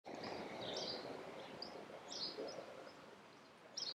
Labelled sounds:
House Sparrow (Passer domesticus)
- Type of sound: song
- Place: Cerentino, Paese (near Cerentino), Vallemaggia, Ticino, Switzerland
- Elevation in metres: 1000
- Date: 2017-06-17 17:00